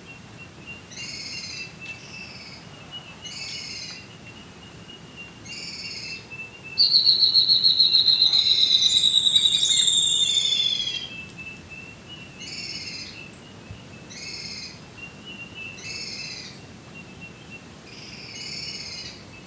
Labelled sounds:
Brown-rumped Tapaculo (Scytalopus latebricola)
- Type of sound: call